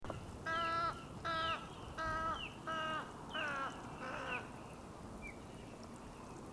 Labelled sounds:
Tricolored Heron (Egretta tricolor)
- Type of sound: call
- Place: Estero Santa Cruz, Sonora, Mexico
- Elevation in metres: 0
- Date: 2014-02-01 09:30
- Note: Calling in flight